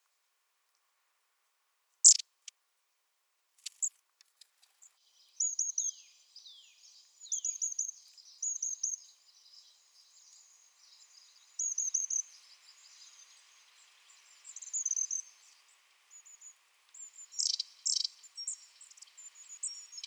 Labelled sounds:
Long-tailed Tit (Aegithalos caudatus)